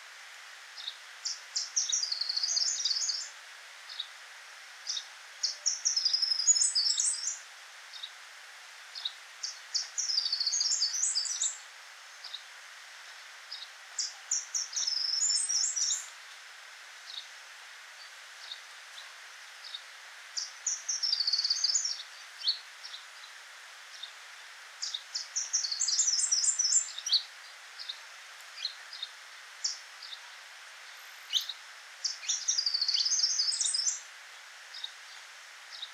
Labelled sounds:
Purple-banded Sunbird (Cinnyris bifasciatus)
- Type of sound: song